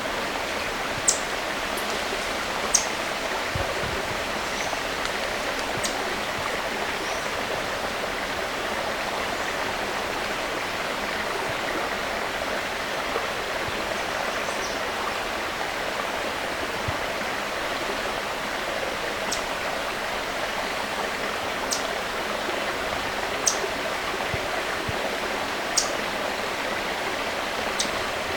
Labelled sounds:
Outcrop Sabrewing (Campylopterus calcirupicola)
- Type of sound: call